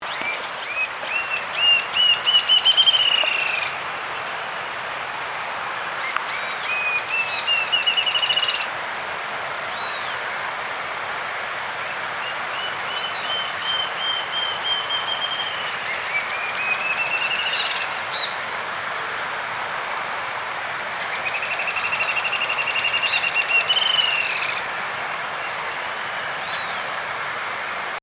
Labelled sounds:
Rufous-tailed Jacamar (Galbula ruficauda)
- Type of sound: song
- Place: Reserva Ecológica de Guapi Açu (REGUA), RJ, Brazil
- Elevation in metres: 30
- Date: 2017-08-30 09:00
- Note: Calling from shrubby trees on edge of wetland, about 10ft away